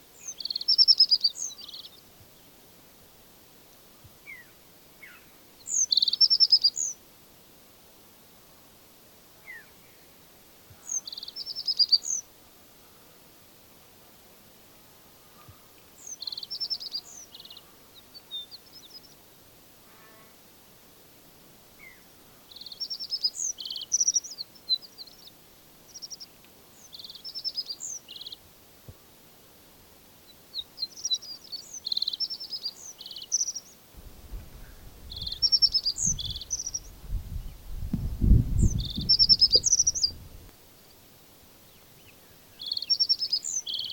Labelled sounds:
Radde's Accentor (Prunella ocularis)
- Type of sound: song
- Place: Maden Yolu, Yahyalı, Turkey
- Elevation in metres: 2700
- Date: 2019-06-29 12:00